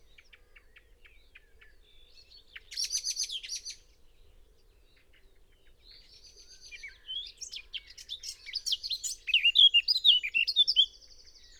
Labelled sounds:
Eurasian Blackcap (Sylvia atricapilla)
- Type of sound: song